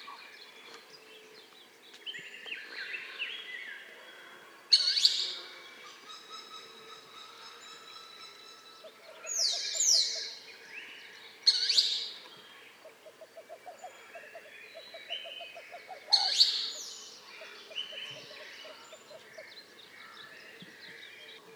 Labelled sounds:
Inca Dove (Columbina inca)